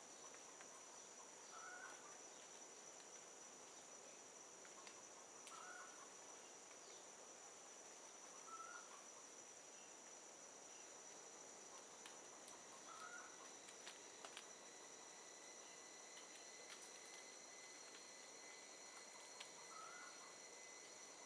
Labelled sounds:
Red Junglefowl (Gallus gallus)
- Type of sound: call